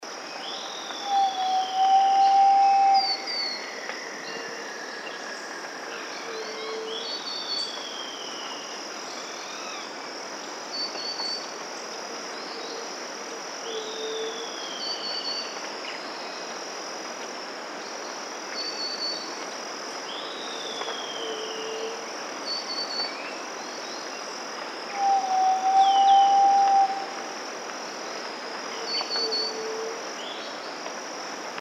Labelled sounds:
Slaty-breasted Tinamou (Crypturellus boucardi)
- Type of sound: song
- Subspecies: boucardi
- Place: Reserva de la Biosfera Selva el Ocote, Chiapas, Mexico
- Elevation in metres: 830
- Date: 2009-03-17 09:47